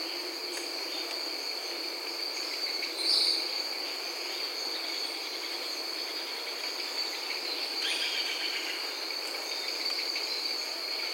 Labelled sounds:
Hispaniolan Woodpecker (Melanerpes striatus)